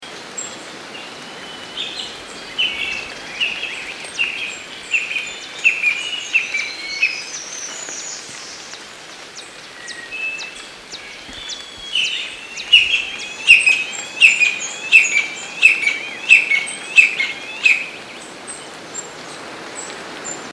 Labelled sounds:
Strong-billed Woodcreeper (Xiphocolaptes promeropirhynchus)
- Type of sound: song
- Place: Florida, Departamento de Santa Cruz, Bolivia
- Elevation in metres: 2100
- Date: 2019-11-30 05:43
- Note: there were 2 birds, probably a pair